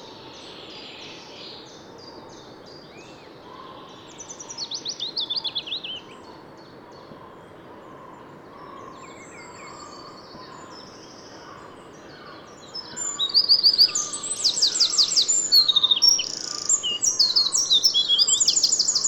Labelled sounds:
Eurasian Wren (Troglodytes troglodytes)
- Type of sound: song